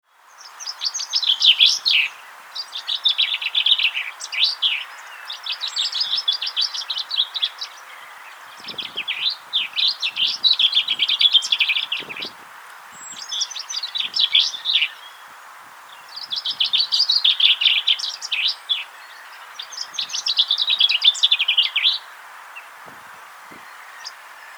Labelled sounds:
Common Chaffinch (Fringilla coelebs)
- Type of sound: song, subsong
- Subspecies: gengleri
- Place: Wanstead Park, Greater London, United Kingdom
- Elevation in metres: 10
- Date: 2010-01-17 08:30
- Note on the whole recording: After recording it seemed that there were 2 birds uttering this scratchy, varied song